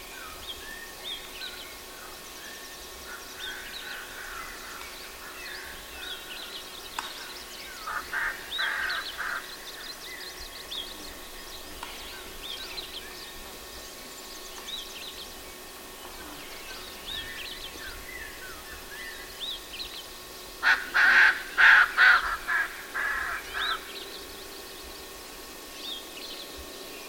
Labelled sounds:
Koklass Pheasant (Pucrasia macrolopha)
- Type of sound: song